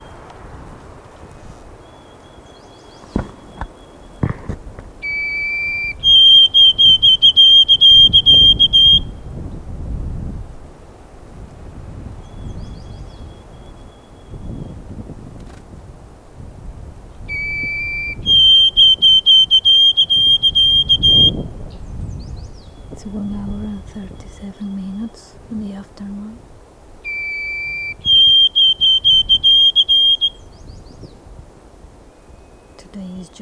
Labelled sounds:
White-throated Sparrow (Zonotrichia albicollis)
- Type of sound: song
- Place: Fort St John, Canada
- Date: 2016-06-07 13:37
- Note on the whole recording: Song type: Ascending. Stroph Type: Doublet